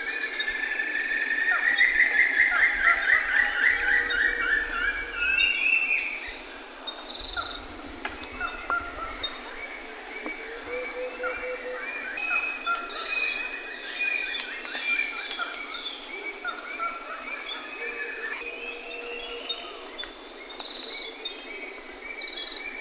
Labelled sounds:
Curve-billed Scythebill (Campylorhamphus procurvoides)
- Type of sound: song